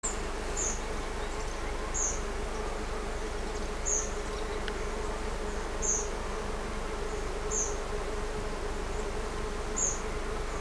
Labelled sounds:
Olive-backed Pipit (Anthus hodgsoni)
- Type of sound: call
- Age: adult, juvenile
- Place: Khonuu, Momskiy Natsional'nyy Ulus, Respublika Sakha (Yakutiya), Russian Federation
- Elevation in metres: 200
- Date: 2021-07-23 11:00